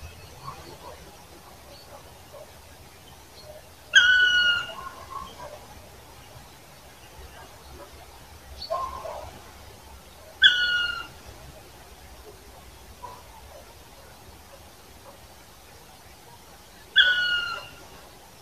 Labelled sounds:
Black Woodpecker (Dryocopus martius)